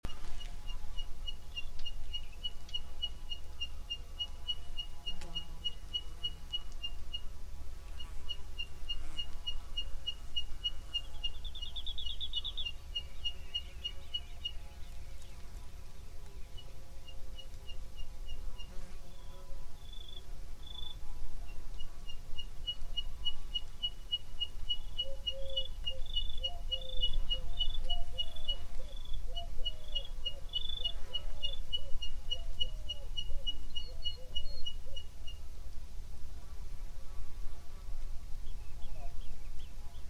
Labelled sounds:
Cricket Warbler (Spiloptila clamans)
- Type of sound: song
- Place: Oued Jenna, Aousserd road, Morocco
- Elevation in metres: 280
- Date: 2017-03-11 07:30